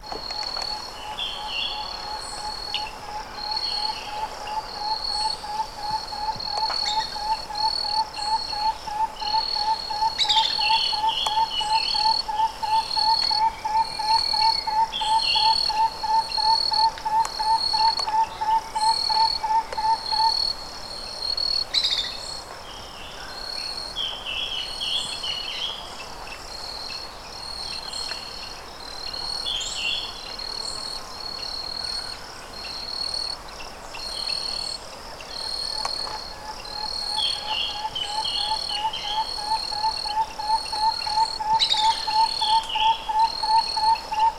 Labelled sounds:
Spotted Bamboowren (Psilorhamphus guttatus)
- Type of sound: song
- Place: Ubatuba - Folha Seca road, Sao Paulo, Brazil
- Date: 2004-07-23 10:45
- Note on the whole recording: ID certainty 100%. (Archiv. tape 322 side A track 40 seq. A)